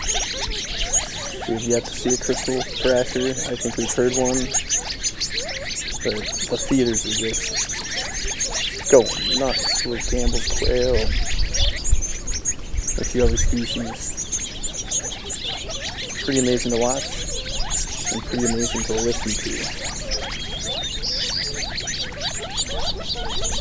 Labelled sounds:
Gambel's Quail (Callipepla gambelii)
- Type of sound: call